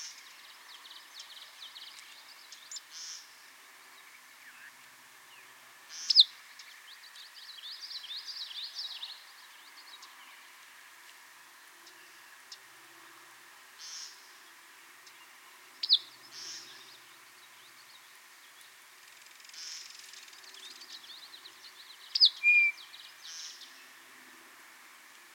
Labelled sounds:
Eastern Towhee (Pipilo erythrophthalmus)